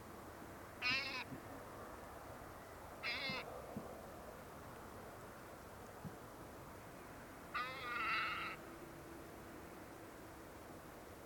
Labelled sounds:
Caspian Gull (Larus cachinnans)
- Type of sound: call
- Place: Gmina Osieczna (near Osieczna), leszczyński, Greater Poland Voivodeship, Poland
- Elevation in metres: 70
- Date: 2021-12-29 11:20
- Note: About 30 birds on lake ice with 10 Larus argentatus. Recorder: Zoom H5 + Sennheiser MKE 600. No edit. The same birds as on XC716259